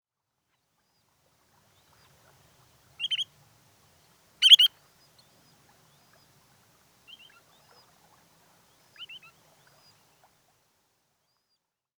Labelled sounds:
Terek Sandpiper (Xenus cinereus)
- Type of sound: call, flight call
- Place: Jiuduansha Wetland National Nature Reserve, Shanghai, China
- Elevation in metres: 0
- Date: 2023-09-07 16:39